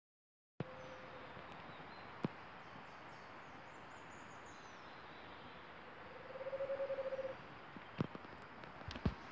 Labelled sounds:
Scaled Antpitta (Grallaria guatimalensis)
- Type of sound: song
- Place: Fredonia, Antioquia, Colombia
- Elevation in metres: 1500
- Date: 2017-03-23 07:00